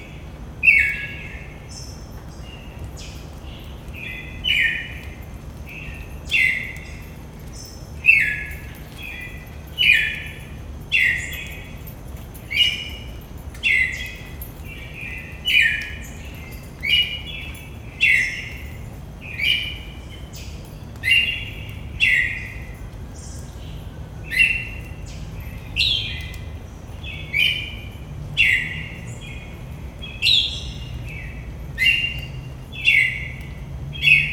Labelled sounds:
Red-legged Thrush (Turdus plumbeus)
- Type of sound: song